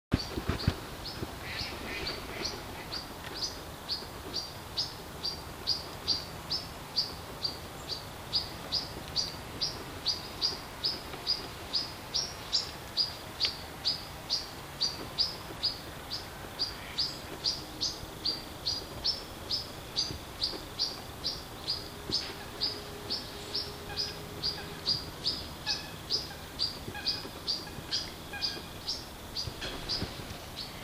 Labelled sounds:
European Pied Flycatcher (Ficedula hypoleuca)
- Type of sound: call
- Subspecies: hypoleuca
- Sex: male
- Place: Le Teich, Gironde, Aquitaine, France
- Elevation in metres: 0
- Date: 2013-09-09 11:00
- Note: Recording not modified. Bird calling loudly while flicking wings and tail, flying from branch to branch in small willow trees near a lagoon in a delta. It was very excited. Adult male in winter plumage. Migrating bird resting and feeding during the day, before to migrate by night